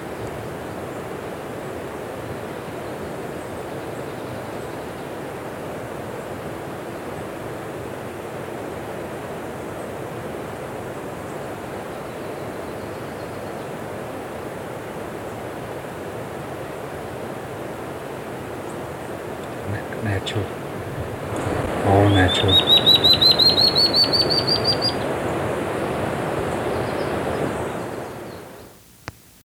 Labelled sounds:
Crescent-faced Antpitta (Grallaricula lineifrons)
- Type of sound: song